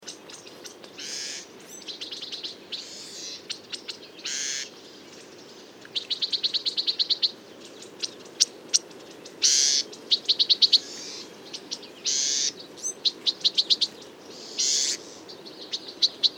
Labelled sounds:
Bewick's Wren (Thryomanes bewickii)
- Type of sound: call
- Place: Gray Lodge Wildlife Area, Butte County, California, United States
- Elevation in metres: 20
- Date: 2015-02-10 09:14
- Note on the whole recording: long series of aggressive calls; not sure if this aggression was directed at me or another bird; note car noise in the middle